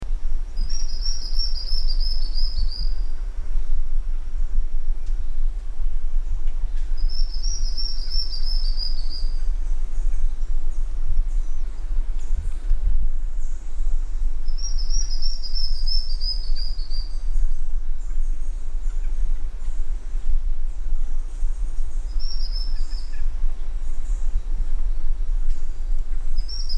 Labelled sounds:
White-bibbed Antbird (Myrmoderus loricatus)
- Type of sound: song
- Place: Reserva Biológica do Tinguá, Nova Iguaçu, RJ, Brazil
- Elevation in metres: 155
- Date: 2020-07-22 11:00